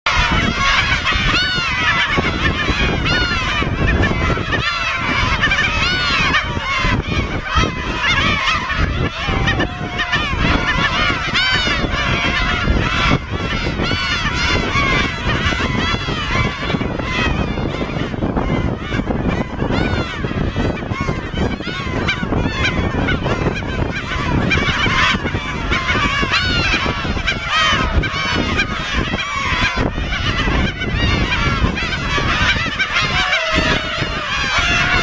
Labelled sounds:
Olrog's Gull (Larus atlanticus)
- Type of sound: alarm call
- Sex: female, male
- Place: Bahía Blanca, Bahía Blanca, Buenos Aires, Argentina
- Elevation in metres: 0
- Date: 2014-09-13 11:30
- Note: Breeding colony